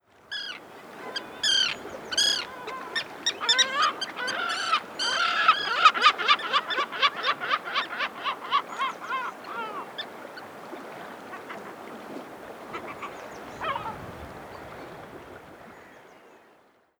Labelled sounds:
Lesser Black-backed Gull (Larus fuscus)
- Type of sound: call, song
- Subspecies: fuscus
- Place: Kallvik, Helsinki, Uusimaa, Finland
- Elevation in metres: 0
- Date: 2023-04-29 07:05